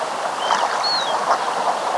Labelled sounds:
Iceland Gull (Larus glaucoides)
- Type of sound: call
- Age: juvenile
- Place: Blönduós, Northwestern Region, Iceland
- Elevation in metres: 0
- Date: 2018-07-24 07:30